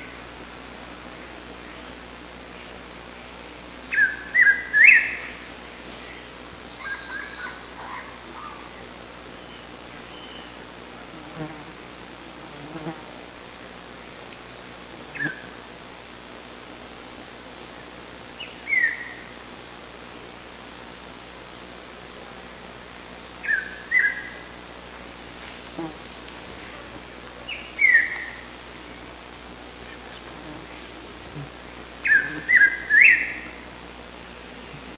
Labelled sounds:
Black-throated Grosbeak (Saltator fuliginosus)
- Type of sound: song